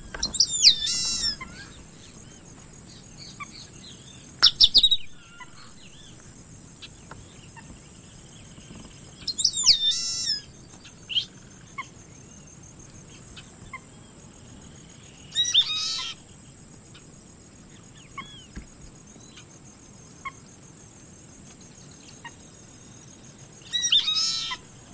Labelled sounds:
Yellow-winged Blackbird (Agelasticus thilius)